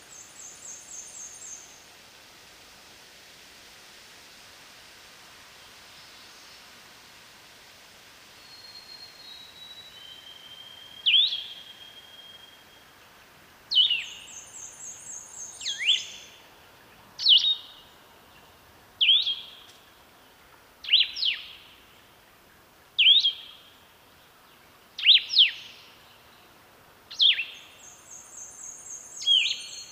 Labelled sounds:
Blue-headed Vireo (Vireo solitarius)
- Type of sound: song